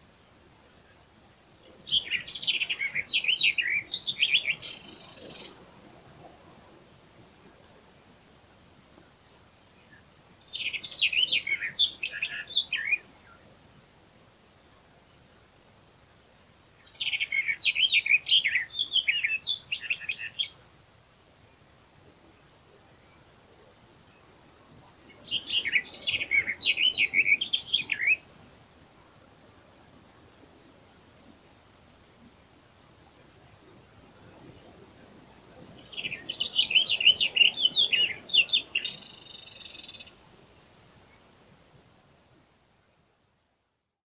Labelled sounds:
Barred Warbler (Curruca nisoria)
- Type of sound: song